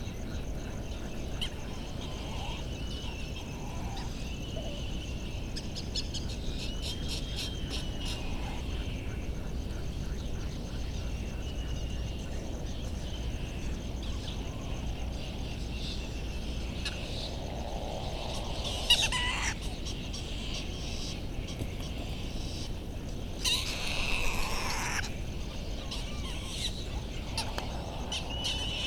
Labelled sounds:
Bonin Petrel (Pterodroma hypoleuca)